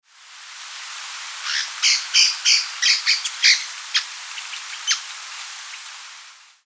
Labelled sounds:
Sclater's Tyrannulet (Phyllomyias sclateri)
- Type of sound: song
- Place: Acambuco, Tartagal, Salta, Argentina
- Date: 2005-09-30